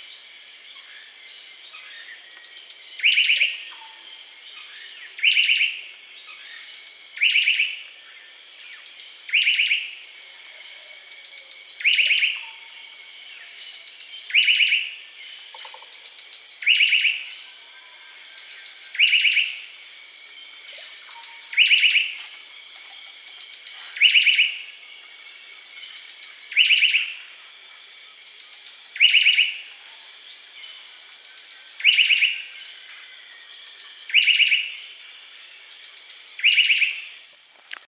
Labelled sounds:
White-breasted Wood Wren (Henicorhina leucosticta)
- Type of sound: song